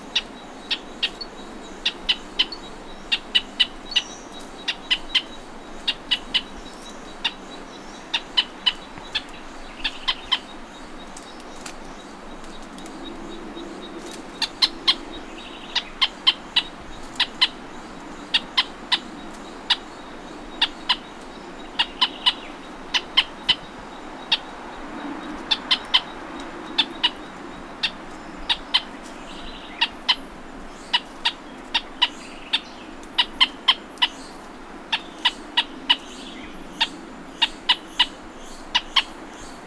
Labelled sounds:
Pinto's Spinetail (Synallaxis infuscata)
- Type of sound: canto